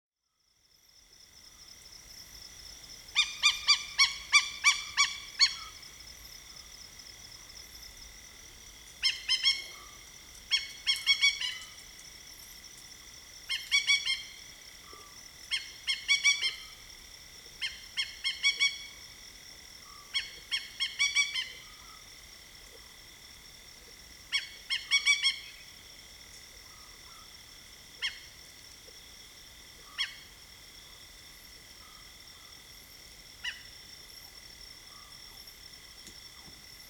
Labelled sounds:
African Wattled Lapwing (Vanellus senegallus)
- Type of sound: call
- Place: Kafue National Park, Zambia
- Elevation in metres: 1100
- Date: 2023-08-25 21:00